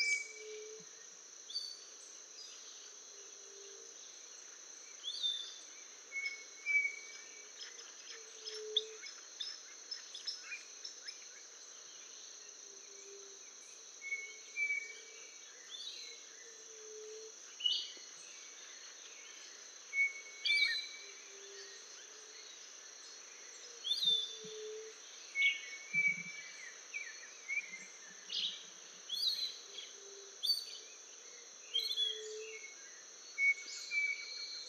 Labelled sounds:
Striped Cuckoo (Tapera naevia)
- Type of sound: song